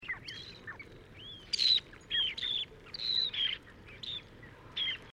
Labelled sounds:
Dunlin (Calidris alpina)
- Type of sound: call
- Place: Great Britain (near Kilnsea), East Riding of Yorkshire, England, United Kingdom
- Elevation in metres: 0
- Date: 2019-09-29 09:00